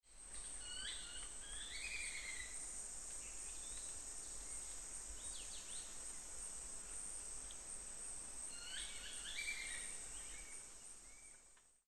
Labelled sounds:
Brownish Twistwing (Cnipodectes subbrunneus)
- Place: Tupana lodge, Amazonas, Brazil
- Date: 2009-07-10